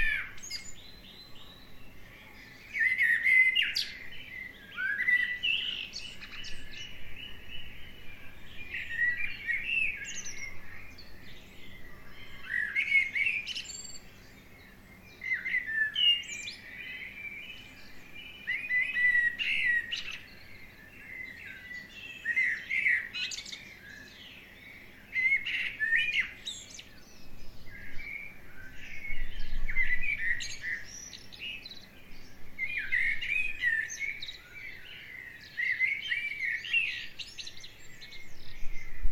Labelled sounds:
Common Blackbird (Turdus merula)
- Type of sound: song